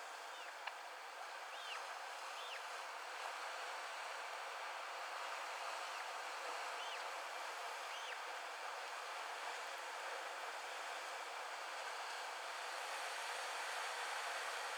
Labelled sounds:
Elliot's Storm Petrel (Oceanites gracilis)